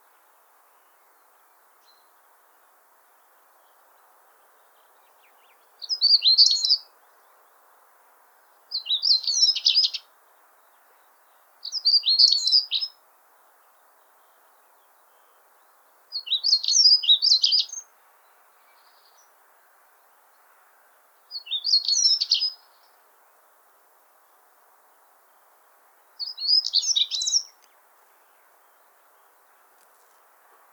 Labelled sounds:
European Stonechat (Saxicola rubicola)